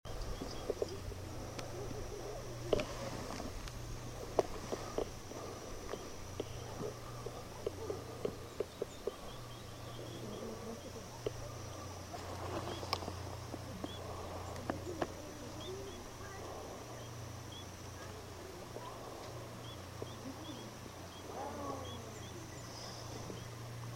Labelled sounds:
Black-breasted Mannikin (Lonchura teerinki)
- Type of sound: call
- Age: juvenile
- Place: Wamena, Kabupaten Jayawijaya, Papua, Indonesia
- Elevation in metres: 1900
- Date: 2015-06-16 12:00
- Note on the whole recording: Several immature birds calling as they fed amongst the kunai grass here, about 2000m altitude as we came down from Lake Habbema, just before dropping down to the main valley